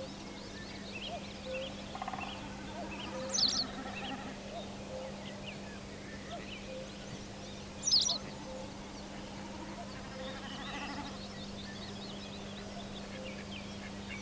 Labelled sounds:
White Wagtail (Motacilla alba)